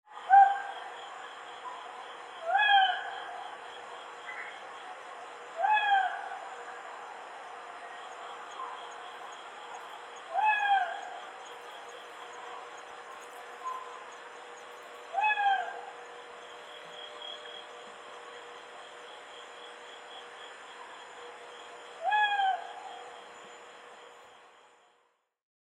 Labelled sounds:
Japanese Scops Owl (Otus semitorques)
- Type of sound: song
- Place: Yambaru area, Okinawa, Japan
- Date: 2015-05-28 20:00
- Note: Presumably this species as we observed it moments before, but no visual ID, so Ryukyu Scops Owl is also a possibility